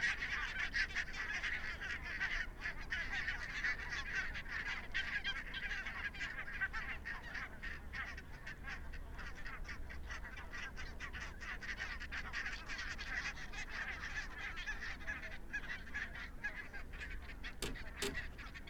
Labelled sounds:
Barnacle Goose (Branta leucopsis)